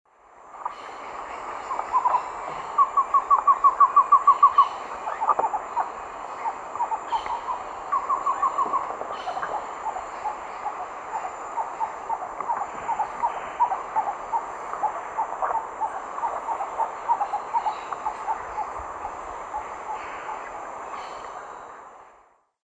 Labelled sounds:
Cocha Antshrike (Thamnophilus praecox)
- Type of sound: call, song
- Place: Sucumbíos: Imuyacocha (Lagartococha), Ecuador
- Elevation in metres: 190